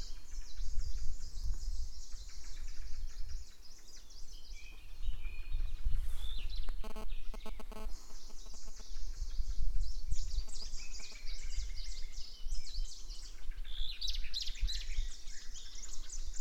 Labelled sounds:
Common Redstart (Phoenicurus phoenicurus)
- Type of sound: song